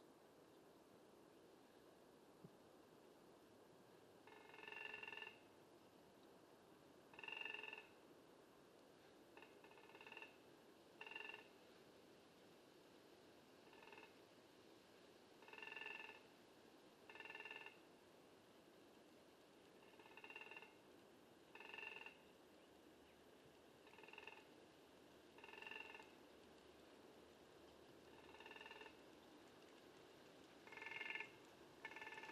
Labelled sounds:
Arizona Woodpecker (Leuconotopicus arizonae)
- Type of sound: drumming